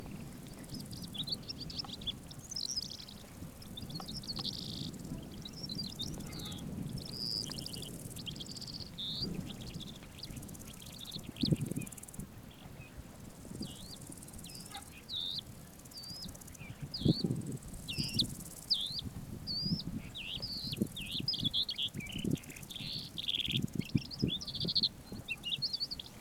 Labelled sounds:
Greater Short-toed Lark (Calandrella brachydactyla)
- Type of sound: call, song
- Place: Vale Gonçalinho, Castro Verde, Beja, Portugal
- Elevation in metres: 190
- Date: 2019-04-04 13:54
- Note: determined by Jürgen Berg